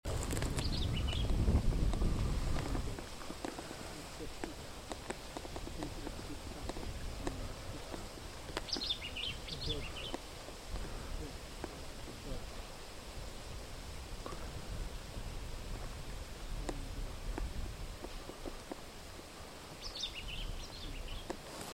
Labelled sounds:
Lemon-bellied Flyrobin (Microeca flavigaster)
- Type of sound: song
- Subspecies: flavissima
- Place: Varirata approach Road, Kairuku-Hiri, Central Province, Papua New Guinea
- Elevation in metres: 750
- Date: 2014-07-20 16:00
- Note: Singing from a eucalypt near a bush fire